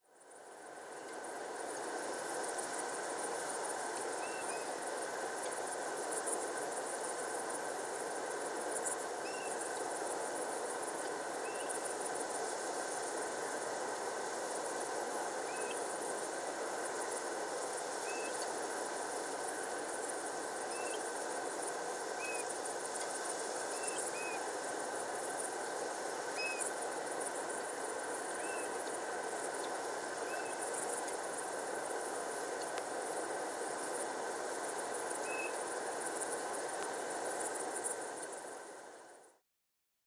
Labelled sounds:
Grey Plover (Pluvialis squatarola)
- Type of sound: nocturnal flight call
- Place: Landsort, Nynäshamn Municipality, Stockholms län, Sweden
- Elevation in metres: 10
- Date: 2021-09-09 02:30